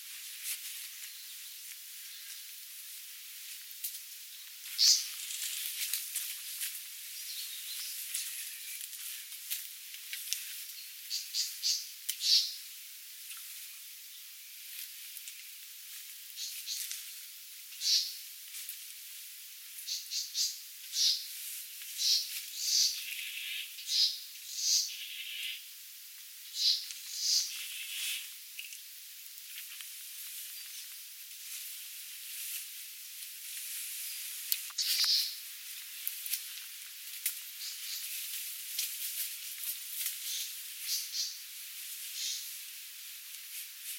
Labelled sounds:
Black Monarch (Symposiachrus axillaris)
- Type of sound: call
- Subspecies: fallax
- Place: Western Highlands Province, Papua New Guinea
- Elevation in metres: 2700
- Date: 2019-09-12 11:00
- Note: Calls from single individual with poor, brief views in dense bushes